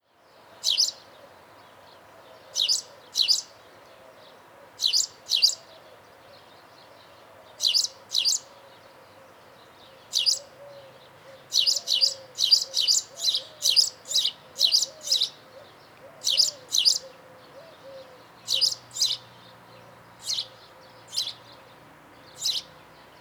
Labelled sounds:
Spanish Sparrow (Passer hispaniolensis)
- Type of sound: song
- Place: Ksar Ghilane Oasis, Douz, Kébili, Tunisia
- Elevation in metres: 220
- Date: 2016-02-16 07:30
- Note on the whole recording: Same bird as as XC309786. High-pass filetered (500Hz, 6dB)